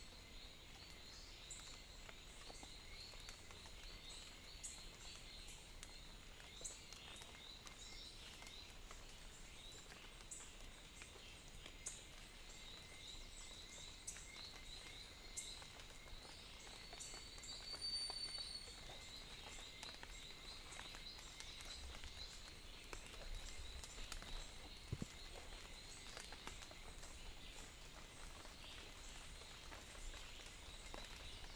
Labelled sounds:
Broad-winged Hawk (Buteo platypterus)
- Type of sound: call